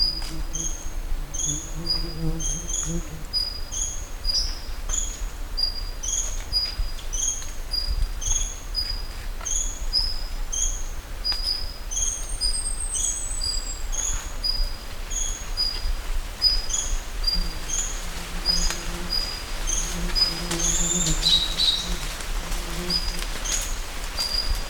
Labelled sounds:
Little Pied Flycatcher (Ficedula westermanni)
- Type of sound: alarm call, call
- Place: San Ju, Doi Lang, Fang, Chiangmai, Thailand
- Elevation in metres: 1700
- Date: 2019-11-07 08:00